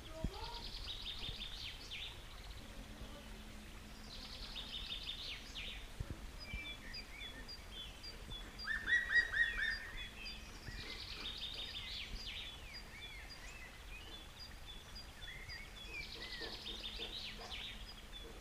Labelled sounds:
European Green Woodpecker (Picus viridis)
- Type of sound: song